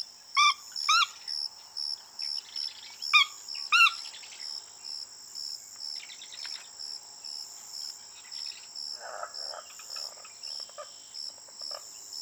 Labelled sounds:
Sora (Porzana carolina)
- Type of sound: call